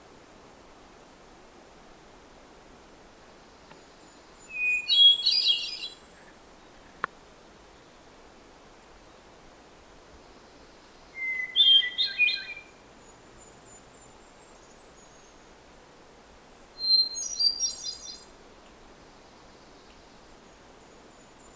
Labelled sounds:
Hermit Thrush (Catharus guttatus)
- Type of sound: song